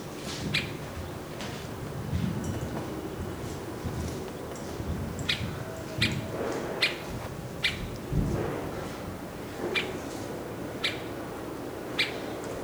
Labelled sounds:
Eurasian Three-toed Woodpecker (Picoides tridactylus)
- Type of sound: call
- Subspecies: alpinus
- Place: Horná Lehota, Brezno, Banskobystrický kraj, Slovakia
- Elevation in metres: 1500
- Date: 2012-07-26 14:00
- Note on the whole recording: Not modified. Dwarf pine zone next to the lift station